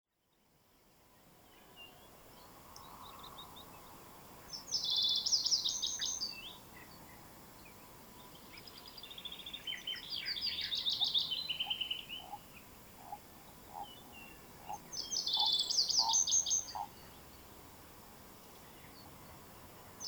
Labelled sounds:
Common Reed Bunting (Emberiza schoeniclus)
- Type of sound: song
- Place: Herstadtjernet, Nes i Ringsaker, Hedmark, Norway
- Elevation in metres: 280
- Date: 2013-05-20 16:00